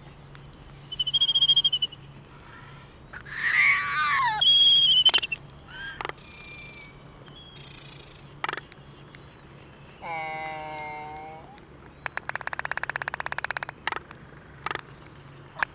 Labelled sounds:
Laysan Albatross (Phoebastria immutabilis)